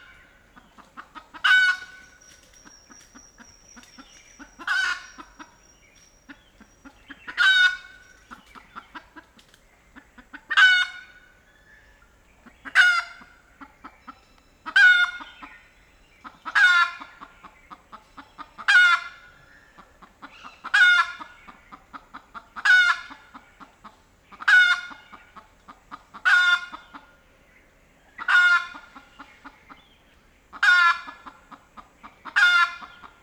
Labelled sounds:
Red Junglefowl (Gallus gallus)
- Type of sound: call